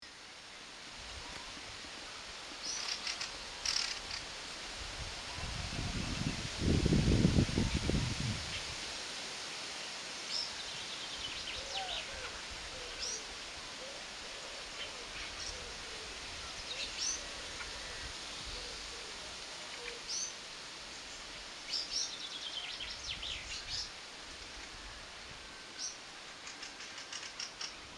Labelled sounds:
Common Wood Pigeon (Columba palumbus)
- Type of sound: song
- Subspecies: palumbus
- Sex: male
- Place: Toky, Pidvolochys'kyi district, Ternopil's'ka oblast, Ukraine
- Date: 2017-05-28 11:08